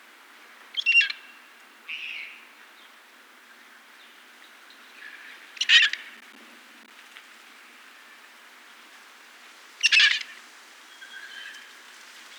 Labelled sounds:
New Zealand Kaka (Nestor meridionalis)
- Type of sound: flight call
- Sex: male
- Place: Oban, Southland District, Southland, New Zealand
- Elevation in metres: 10
- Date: 2014-01-11 19:00